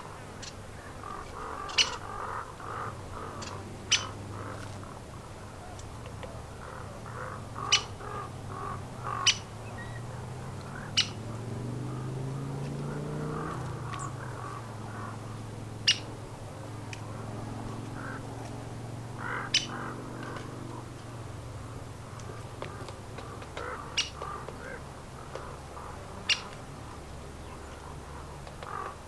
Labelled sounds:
Ladder-backed Woodpecker (Dryobates scalaris)